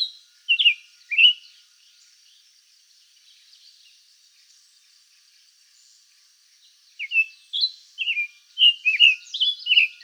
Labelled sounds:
Summer Tanager (Piranga rubra)
- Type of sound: song